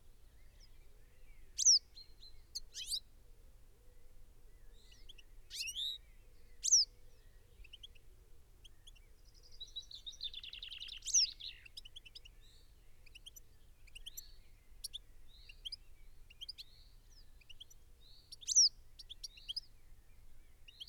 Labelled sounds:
Western Yellow Wagtail (Motacilla flava)
- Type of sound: call